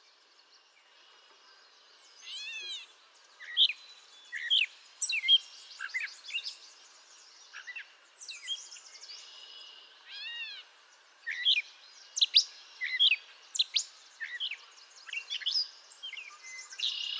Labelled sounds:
Grey Catbird (Dumetella carolinensis)
- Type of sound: song